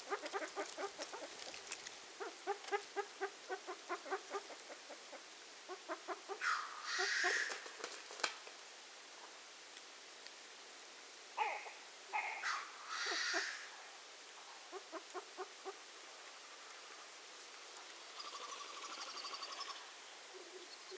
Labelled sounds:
Black Grouse (Lyrurus tetrix)